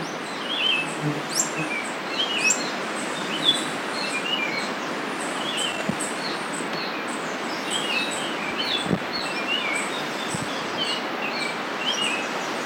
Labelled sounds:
Buff-throated Saltator (Saltator maximus)
- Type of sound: song